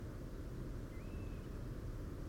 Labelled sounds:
Water Rail (Rallus aquaticus)
- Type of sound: nocturnal flight call
- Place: Saint-Junien, Haute-Vienne, Nouvelle-Aquitaine, France
- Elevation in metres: 220
- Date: 2021-09-12 05:30